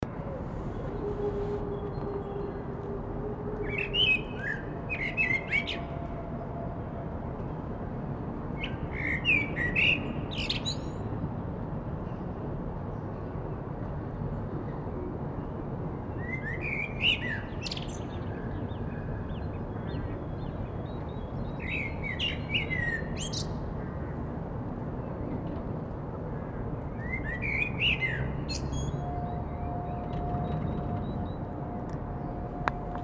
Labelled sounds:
Common Blackbird (Turdus merula)
- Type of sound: song
- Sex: male
- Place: L'vivs'ka city council (near L'viv), Lviv Oblast, Ukraine
- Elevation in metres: 320
- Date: 2019-04-10 08:00